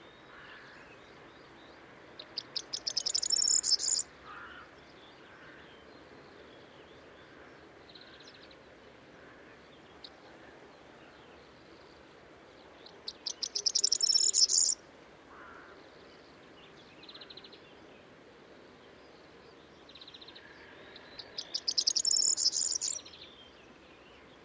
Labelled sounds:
Corn Bunting (Emberiza calandra)
- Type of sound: song